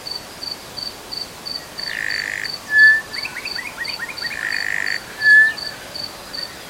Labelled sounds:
Bokmakierie (Telophorus zeylonus)
- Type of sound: duet, song
- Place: Breede River DC, Cape Winelands, Western Cape, South Africa
- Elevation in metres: 440
- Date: 2016-12-28 07:31
- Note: grrr too! call Attempt to record all songs in the regional dialect